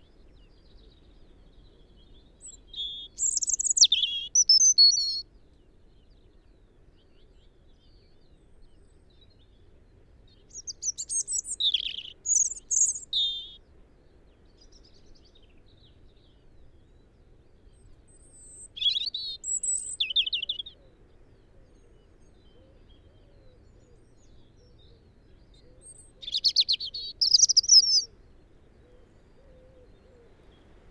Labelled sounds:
European Robin (Erithacus rubecula)
- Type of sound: song